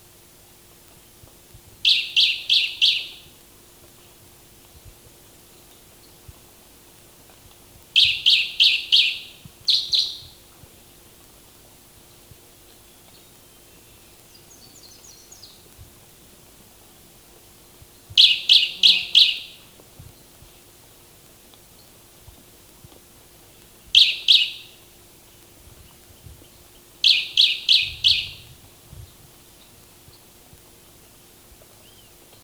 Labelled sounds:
Beautiful Jay (Cyanolyca pulchra)
- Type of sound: call